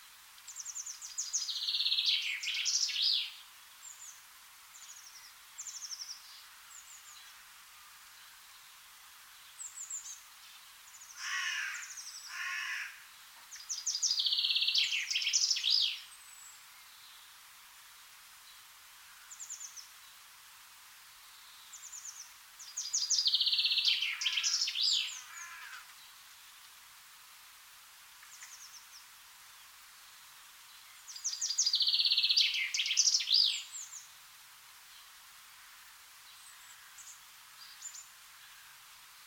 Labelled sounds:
Common Chaffinch (Fringilla coelebs)
- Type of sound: song